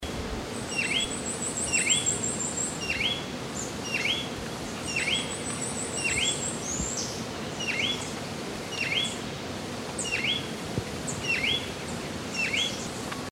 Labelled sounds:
Green-backed Becard (Pachyramphus viridis)
- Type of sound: song
- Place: Jujuy: 4 km WNW monolith in PN Calilegua, Argentina
- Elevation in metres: 1500
- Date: 2000-02-05 08:25
- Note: Tape ref. B 445-450